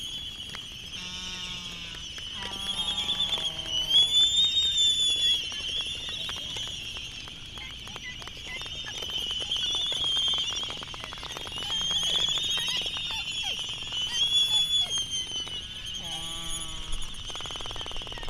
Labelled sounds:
Laysan Albatross (Phoebastria immutabilis)